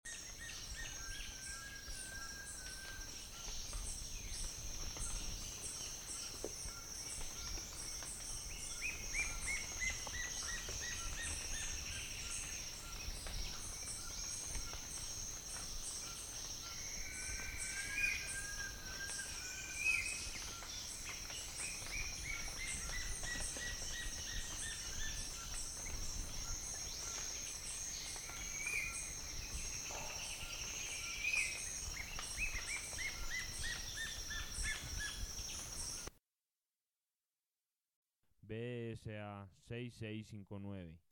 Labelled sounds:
White-flanked Antwren (Myrmotherula axillaris)